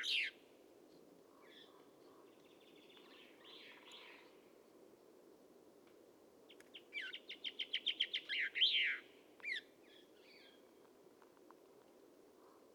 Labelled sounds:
Tenerife Blue Chaffinch (Fringilla teydea)